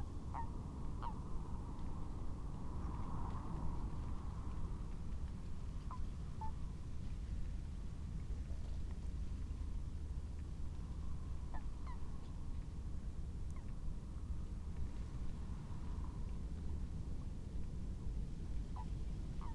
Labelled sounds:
Common Toad (Bufo bufo)
- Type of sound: advertisement call